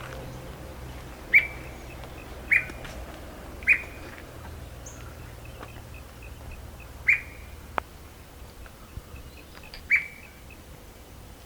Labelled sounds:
Bicolored Wren (Campylorhynchus griseus)